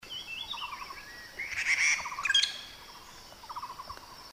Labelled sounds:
Grey Treepie (Dendrocitta formosae)
- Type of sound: flight call
- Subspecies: formosae
- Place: Huben, Taiwan
- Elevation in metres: 250
- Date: 2009-04-27 10:00